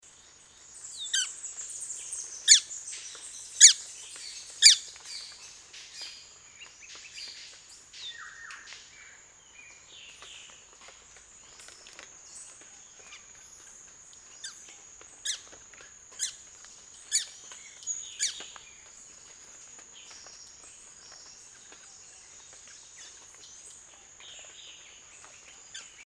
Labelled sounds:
Red-rumped Woodpecker (Veniliornis kirkii)
- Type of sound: call
- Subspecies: cecilii
- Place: Rio Silanche, Pedro Vicente Maldonado, Pichincha, Ecuador
- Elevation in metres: 450
- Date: 2010-09-09 09:50